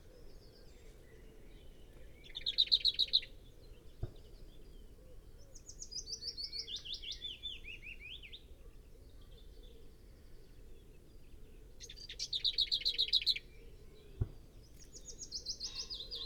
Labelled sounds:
Lesser Whitethroat (Curruca curruca)
- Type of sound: song
- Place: Ryedale District (near West Lutton), North Yorkshire, England, United Kingdom
- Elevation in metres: 100
- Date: 2016-05-01 07:03